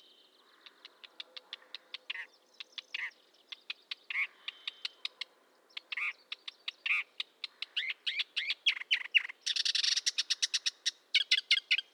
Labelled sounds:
Thick-billed Warbler (Arundinax aedon)
- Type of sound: song